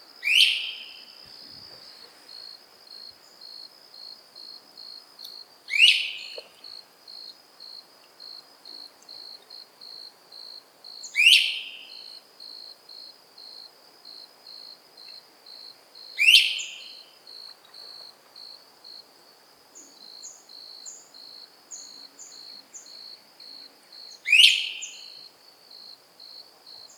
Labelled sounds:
Great Crested Flycatcher (Myiarchus crinitus)
- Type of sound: call